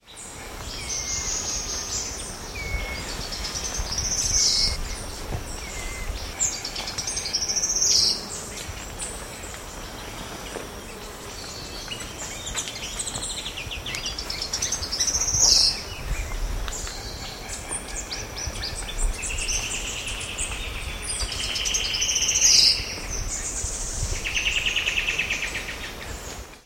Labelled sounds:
Roraiman Warbler (Myiothlypis roraimae)
- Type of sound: song
- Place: La Escalera, Bolívar, Venezuela
- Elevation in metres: 1400
- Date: 2015-02-11 07:00
- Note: Roraiman Warbler!! With Roraiman Antwren in the recording